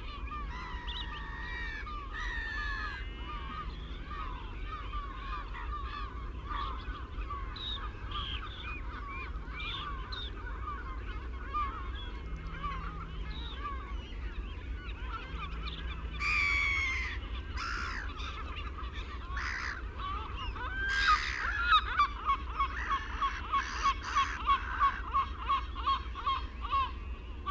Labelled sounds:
Black-headed Gull (Chroicocephalus ridibundus)
- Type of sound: call